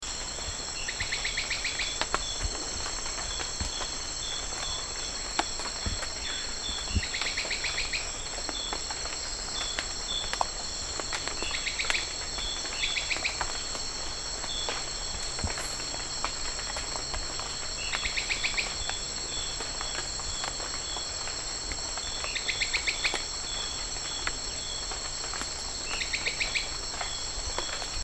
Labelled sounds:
Cinnamon-crested Spadebill (Platyrinchus saturatus)
- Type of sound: song
- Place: Itaituba, Para, Brazil
- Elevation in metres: 70
- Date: 2013-09-30 11:00